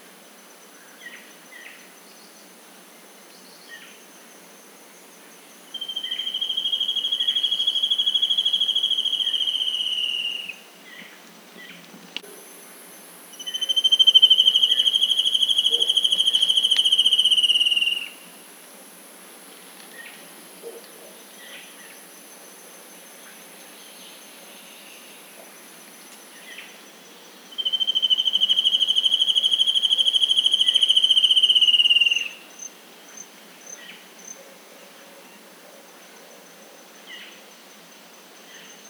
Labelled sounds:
Spot-backed Antshrike (Hypoedaleus guttatus)
- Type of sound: song